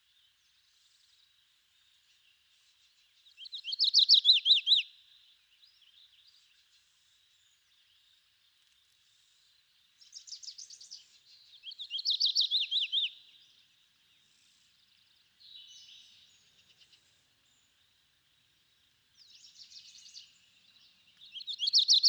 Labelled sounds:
Painted Whitestart (Myioborus pictus)
- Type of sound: song